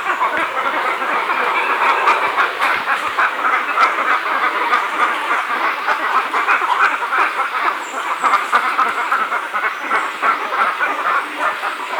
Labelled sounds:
Boat-billed Heron (Cochlearius cochlearius)
- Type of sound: call